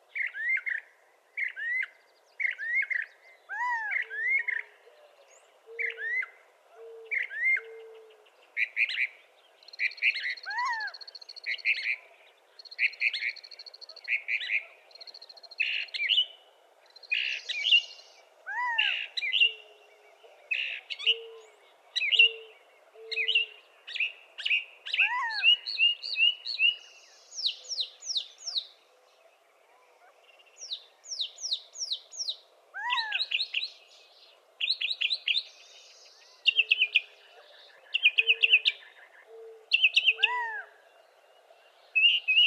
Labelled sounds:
Northern Mockingbird (Mimus polyglottos)
- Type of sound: song